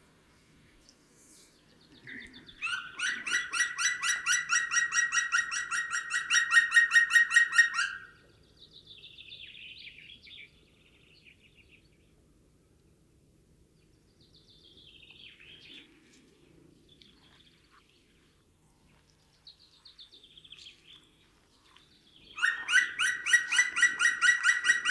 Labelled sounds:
Black Woodpecker (Dryocopus martius)